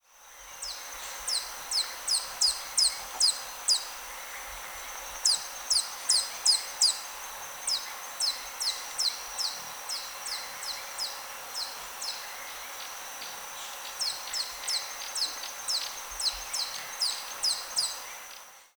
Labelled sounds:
Scale-throated Hermit (Phaethornis eurynome)
- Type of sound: flight call
- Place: Reserva Guaraní, Misiones, Argentina
- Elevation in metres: 360
- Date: 2018-07-18 10:30